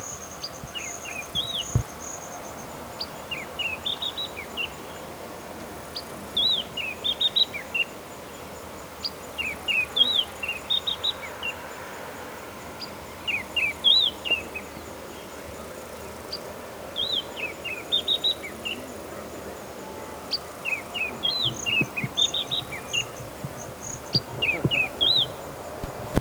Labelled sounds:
White-browed Scrub Robin (Cercotrichas leucophrys)
- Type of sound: song
- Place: Gwassi South (near Magunga), Gwassi, Homa Bay County, Kenya
- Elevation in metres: 1200
- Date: 2023-06-02 08:30